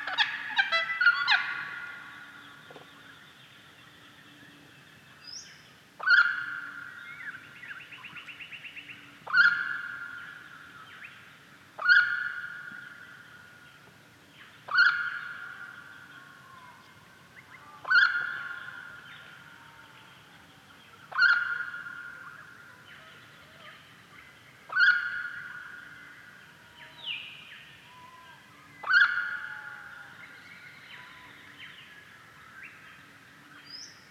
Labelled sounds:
Noisy Friarbird (Philemon corniculatus)